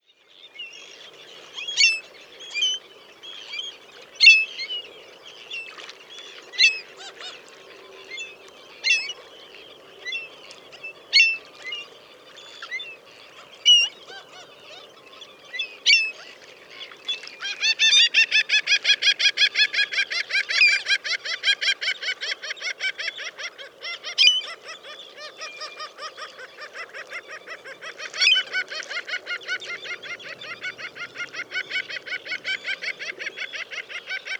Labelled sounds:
Common Gull (Larus canus)
- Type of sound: call, song
- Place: Tullgarn, Hölö, Södermanland, Sweden
- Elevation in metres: 0
- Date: 2020-05-02 07:19
- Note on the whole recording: Recorded: General observations: A small islet in a shallow bay. Two Mew Gulls perched. Seemed to be enganged in some kind of courtship. Recording remarks: NatureGuides (2020) describes calls rendered kliä as a begging-call of the female. Calls of the kliä type can also be found XC342972 where it is rendered as a female call. Other distinguishable species: Sound classification and rendering: NatureGuides, 2020, Birds of Western Palearctic, AppStore Recording equipment: Dodotronic Hi-sound Stereo AOL Parabolic Microphone, Olympus LS-P4 Recorder